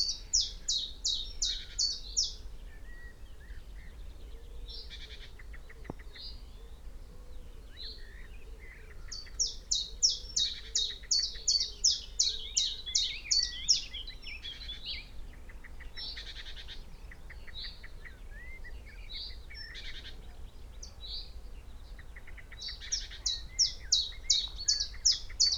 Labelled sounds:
Common Chiffchaff (Phylloscopus collybita)
- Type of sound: song